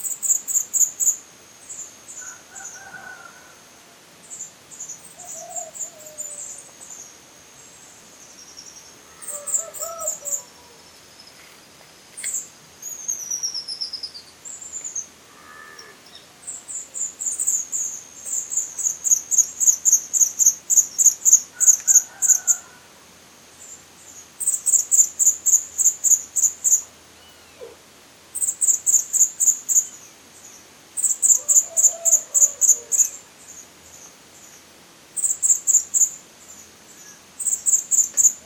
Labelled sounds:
Glittering-throated Emerald (Chionomesa fimbriata)